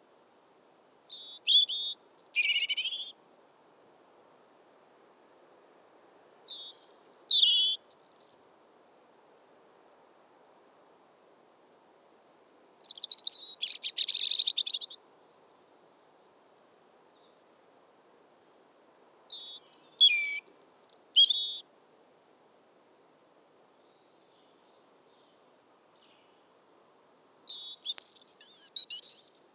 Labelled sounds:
European Robin (Erithacus rubecula)
- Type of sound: song